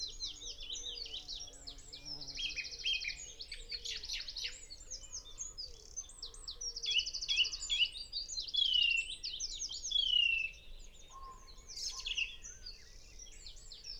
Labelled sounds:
Song Thrush (Turdus philomelos)
- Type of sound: song
- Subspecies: clarkei
- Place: Ryedale District, (near West Lutton), North Yorkshire, England, United Kingdom
- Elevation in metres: 100
- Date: 2020-04-16 05:50